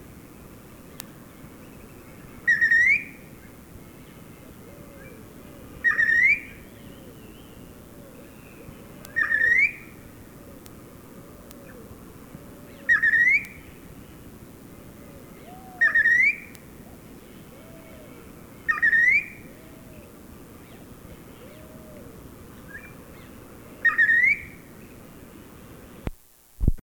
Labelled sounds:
Watkins's Antpitta (Grallaria watkinsi)
- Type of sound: call